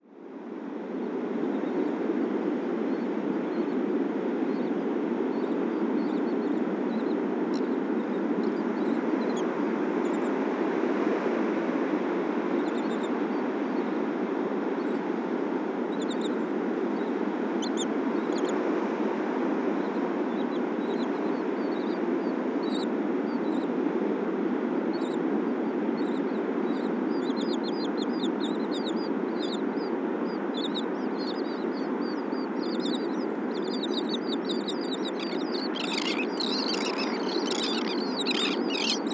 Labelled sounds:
Elegant Tern (Thalasseus elegans)
- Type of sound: call, flight call
- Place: Morro Bay, Morro Strand State Beach, San Luis Obispo County, California, United States
- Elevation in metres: 0
- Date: 2018-09-08 9:18
- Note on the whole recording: (Recorded with Marantz PMD 661, Sennheiser ME62, 24 inch Roché parabola)